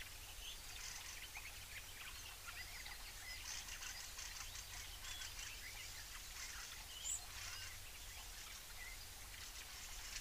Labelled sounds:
Mistle Thrush (Turdus viscivorus)